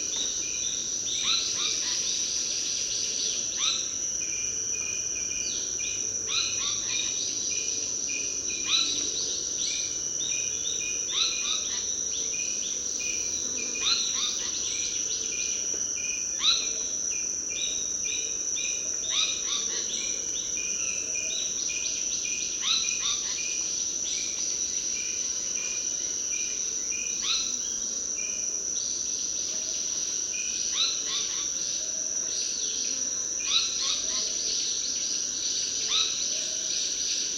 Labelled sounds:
Japanese Paradise Flycatcher (Terpsiphone atrocaudata)